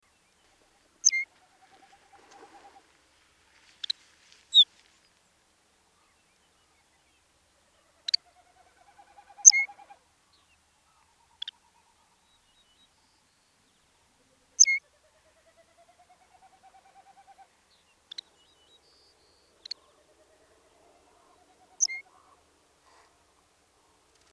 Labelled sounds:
Lapland Longspur (Calcarius lapponicus)
- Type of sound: call
- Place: Derby Creek, Council Road, Nome Census Area, Alaska, United States
- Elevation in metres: 10
- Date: 2013-05-25 08:40
- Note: natural vocalizations; calls from the male of a pair of birds on a small patch of fairly wet tundra surrounded by short willows. All these calls were given while perched